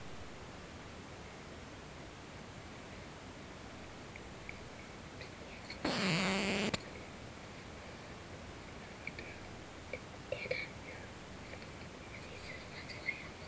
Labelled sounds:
Poecilimon pulcher
- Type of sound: calling song
- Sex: male
- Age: adult
- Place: Aydin, Dilek Yarimadasi Milli Parki (ca. 20 km wsw Söke) (27° 12' E, 37° 42' N), elev. 5 m, coll. K.-G. Heller, location: loc_HEL00002, Turkey
- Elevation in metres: 5
- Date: 2000-06-11
- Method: studio recording
- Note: original filename: POPU0003.wav